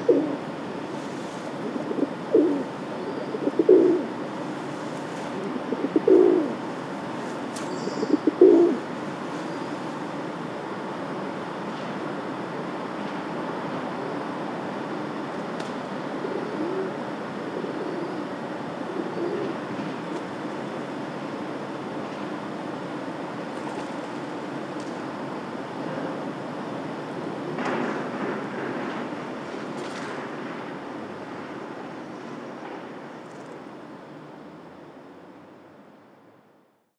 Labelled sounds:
Rock Dove (Columba livia)
- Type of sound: song